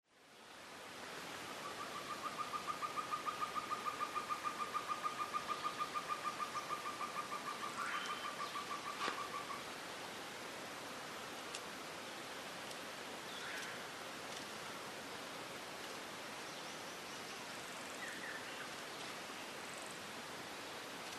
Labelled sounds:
Pacific Pygmy Owl (Glaucidium peruanum)
- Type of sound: song
- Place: Reserva Natural La Ceiba (Zapotillo - Loja) Balsa Real, Ecuador
- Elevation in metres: 360
- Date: 2015-03-01 11:00